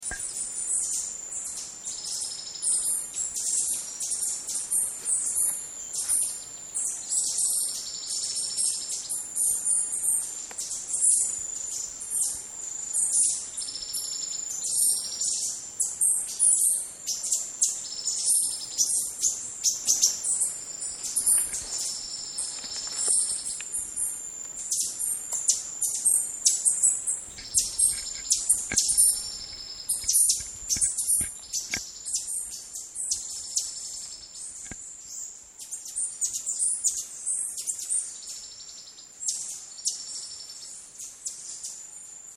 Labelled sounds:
Tawny-crested Tanager (Tachyphonus delatrii)
- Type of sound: call
- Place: Esmeraldas, Ecuador
- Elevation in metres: 240
- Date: 2012-12-16 12:00
- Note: Not sure whether the background species is sapayoa, but it very much sounds like it